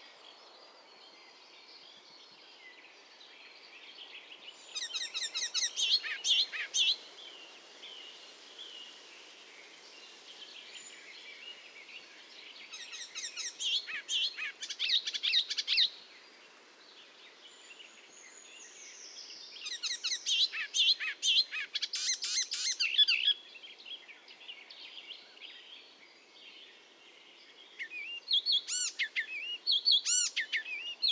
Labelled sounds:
Icterine Warbler (Hippolais icterina)